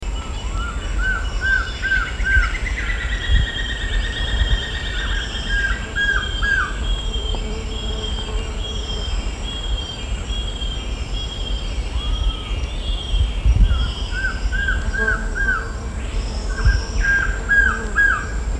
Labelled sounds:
Collared Trogon (Trogon collaris)
- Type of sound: call, song
- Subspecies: castaneus
- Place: Mato Grosso; Rio Cristalino, near Cristalino Jungle Lodge, canopy tower, Brazil
- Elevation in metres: 240
- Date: 1996-11-10 09:00